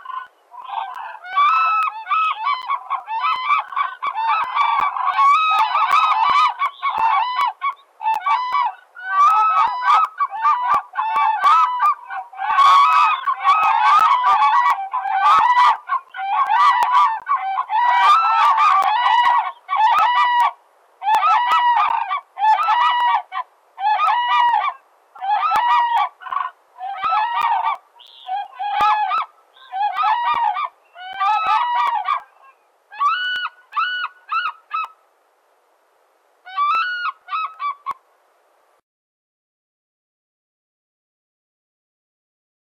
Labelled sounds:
Black-necked Crane (Grus nigricollis)
- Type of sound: call